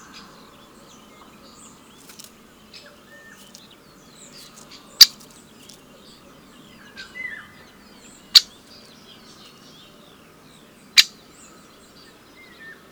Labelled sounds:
Great Spotted Woodpecker (Dendrocopos major)
- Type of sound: call